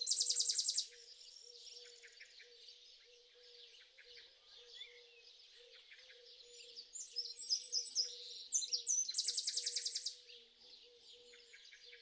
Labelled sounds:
Common Blackbird (Turdus merula)